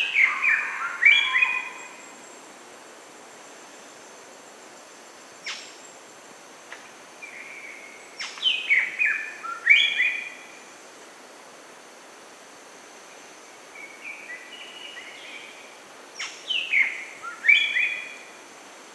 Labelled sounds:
Balicassiao (Dicrurus balicassius)
- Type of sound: song